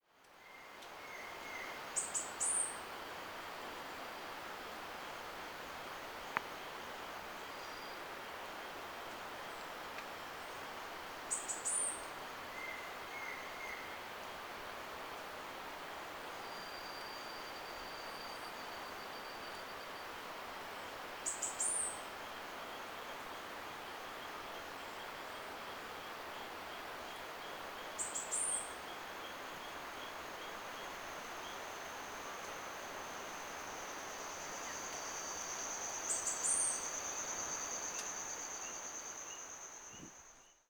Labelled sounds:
Black-and-gold Tanager (Bangsia melanochlamys)
- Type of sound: song
- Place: Antioquia, Municipio de Yarumal, Vereda Corcovado, carretera entre el Alto de Ventanas y el Cedro, Finca Villa Nueva., Colombia
- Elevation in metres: 2100
- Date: 2013-05-23 12:20
- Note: Sotobosque.Reference:OHMYA _0476